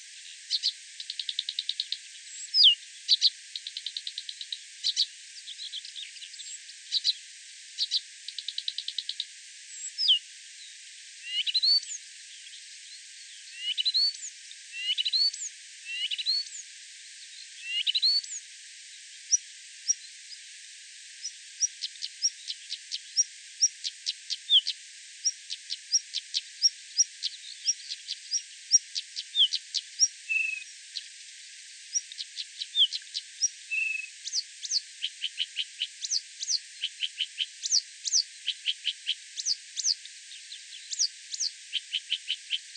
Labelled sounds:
Blyth's Reed Warbler (Acrocephalus dumetorum)